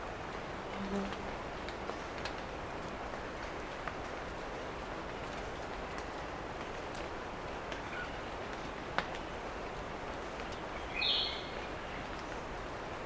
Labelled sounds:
Andean Solitaire (Myadestes ralloides)